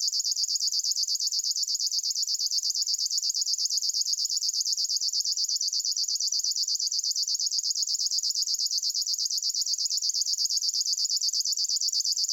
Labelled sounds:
River Warbler (Locustella fluviatilis)
- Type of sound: song